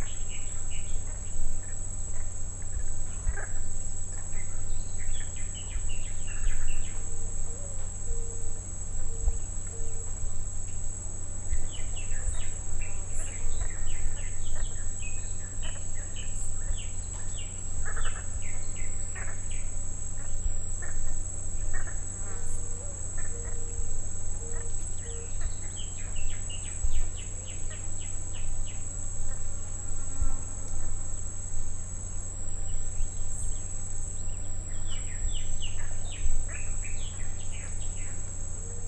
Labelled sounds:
Great Lizard Cuckoo (Coccyzus merlini)
- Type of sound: song